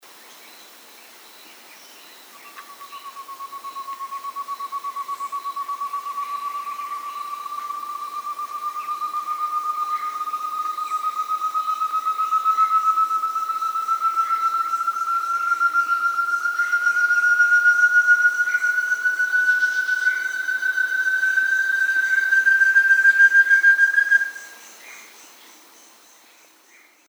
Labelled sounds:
Cryptic Antthrush (Chamaeza meruloides)
- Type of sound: song
- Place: Boa Nova, BA - wet forest, Brazil
- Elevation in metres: 825
- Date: 1999-05-12 07:38
- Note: Humid forest with much bamboo